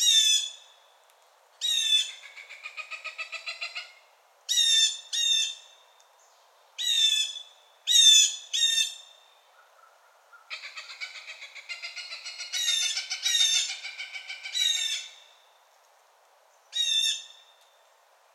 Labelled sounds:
Cooper's Hawk (Accipiter cooperii)
- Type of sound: call